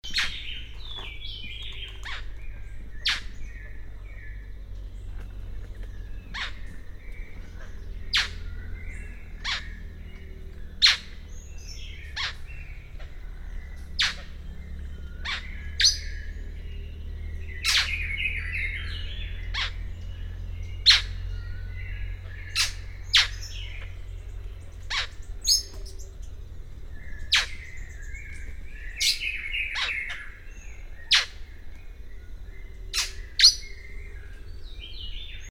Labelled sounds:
Black-headed Saltator (Saltator atriceps)
- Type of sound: call
- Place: Eco Finca Luna del Puente, Santa Cruz de Yojoa, Departamento de Cortés, Honduras
- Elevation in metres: 650
- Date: 2019-07-04 07:48